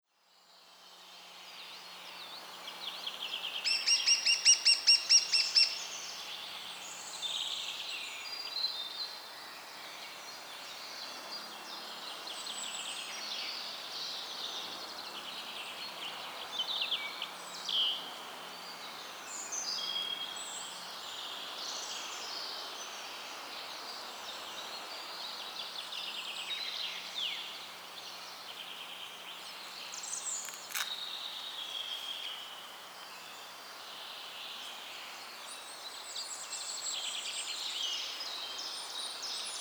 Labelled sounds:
Lesser Spotted Woodpecker (Dryobates minor)
- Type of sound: song
- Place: Naturpark Stromberg-Heuchelberg, Baden-Württemberg, Germany
- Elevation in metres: 400
- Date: 2015-04-13
- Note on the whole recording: Probably same bird as XC236431, perched somewhere high up on deciduous tree. Noon in deciduous forest